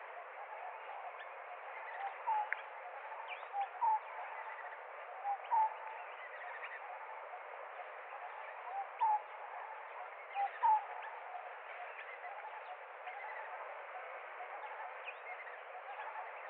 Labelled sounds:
Lineated Barbet (Psilopogon lineatus)